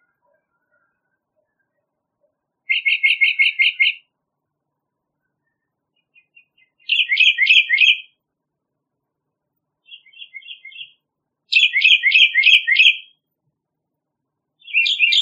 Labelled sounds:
Northern Mockingbird (Mimus polyglottos)
- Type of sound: call